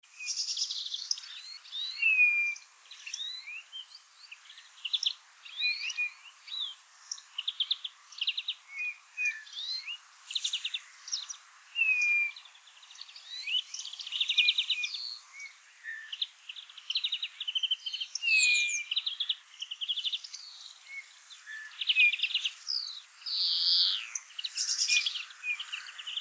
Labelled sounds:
Eurasian Bullfinch (Pyrrhula pyrrhula)
- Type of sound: song
- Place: Landsberg am Lech (near Thaining), Oberbayern, Bayern, Germany
- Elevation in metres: 700
- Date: 2020-02-02 10:49
- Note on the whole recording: HPF. Inspite of windy and rainy weather birds were very lively this morning - Greenfinches, Great Tits, BlueTits and Yellowhammers were singing at every appropiate corner